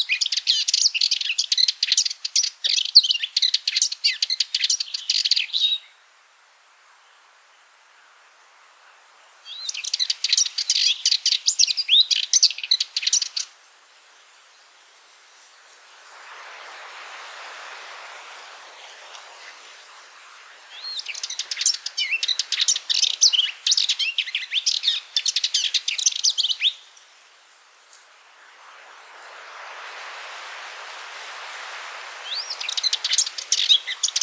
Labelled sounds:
Western Subalpine Warbler (Curruca iberiae)
- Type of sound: song